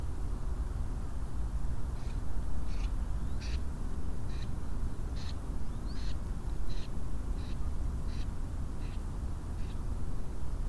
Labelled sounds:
Common Snipe (Gallinago gallinago)
- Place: Great Britain, North Yorkshire, England, United Kingdom
- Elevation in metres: 30
- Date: 2022-04-16 01:00